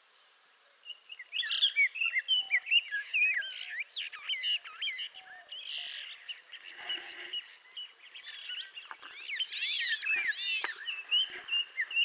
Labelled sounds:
Blue-grey Gnatcatcher (Polioptila caerulea)